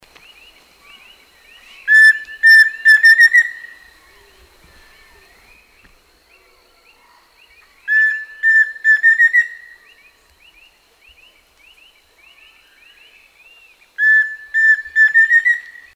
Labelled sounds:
Pheasant Cuckoo (Dromococcyx phasianellus)
- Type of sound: song
- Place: Tikal National Park, old airstrip, Peten, Guatemala
- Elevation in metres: 240
- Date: 2013-03-11 08:00
- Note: Bird in edge forest and secondary habitat next to the old airstrip